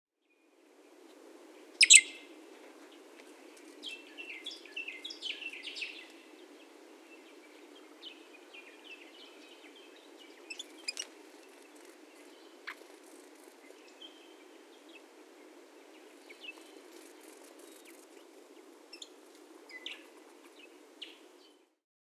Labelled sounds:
Crescent Honeyeater (Phylidonyris pyrrhopterus)
- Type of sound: call, song
- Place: Cradle Mountain, Kentish Council, Tasmania, Australia
- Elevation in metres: 900
- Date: 2020-11-26 16:30